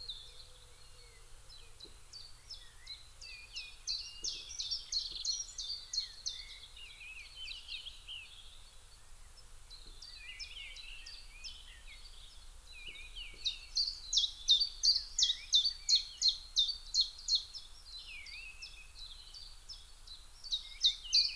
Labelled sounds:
Common Chiffchaff (Phylloscopus collybita)
- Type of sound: song